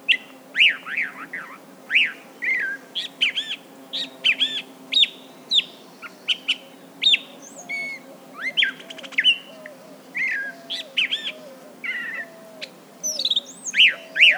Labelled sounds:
Ocellated Thrasher (Toxostoma ocellatum)
- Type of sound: song